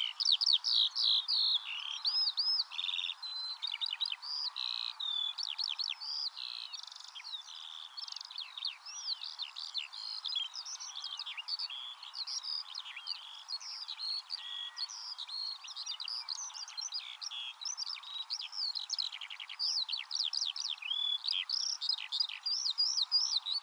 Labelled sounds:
Eurasian Skylark (Alauda arvensis)
- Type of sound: song